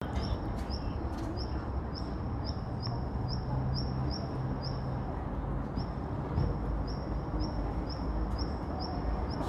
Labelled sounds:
Black Redstart (Phoenicurus ochruros)
- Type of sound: call
- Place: L'vivs'ka city council (near L'viv), Lviv Oblast, Ukraine
- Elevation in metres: 340
- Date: 2023-08-11 20:30